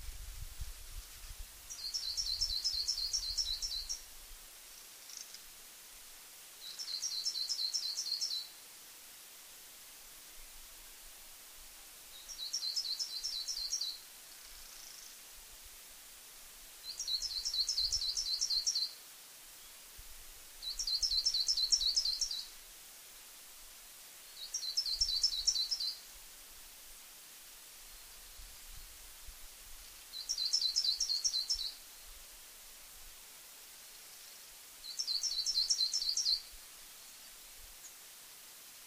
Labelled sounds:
Coal Tit (Periparus ater)